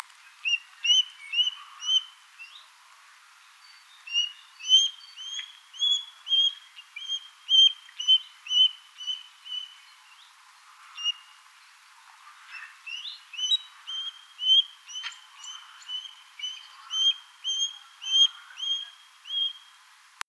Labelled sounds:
Western Osprey (Pandion haliaetus)
- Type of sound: flight call
- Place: Brandenburg (near Zehdenick), Brandenburg, Germany
- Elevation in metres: 50
- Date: 2017-04-08 15:30
- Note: a pair in the air, one bird calling. The other one answered later (XC363812)